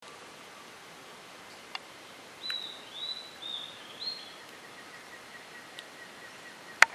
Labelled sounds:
Southern Antpipit (Corythopis delalandi)
- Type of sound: metros song
- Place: Porto Estrela, Mato Grosso Aproximadamente, Brazil
- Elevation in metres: 230
- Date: 2017-09-03 06:00